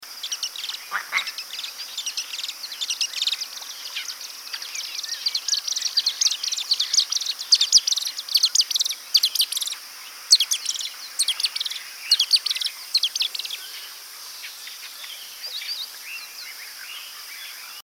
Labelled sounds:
Pied Kingfisher (Ceryle rudis)
- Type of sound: flight call, song
- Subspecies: rudis
- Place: Mvuu, Liwonde, Malawi
- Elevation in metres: 480
- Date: 2015-12-07 05:54